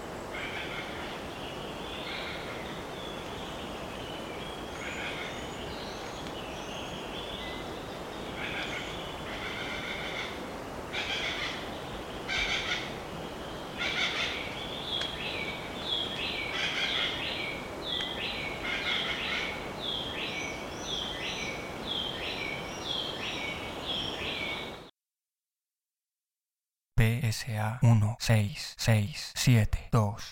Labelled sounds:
Acorn Woodpecker (Melanerpes formicivorus)
- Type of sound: call